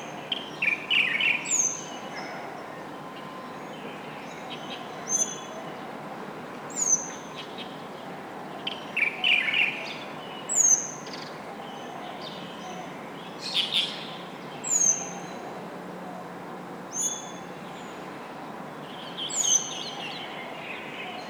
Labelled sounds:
Chinese Blackbird (Turdus mandarinus)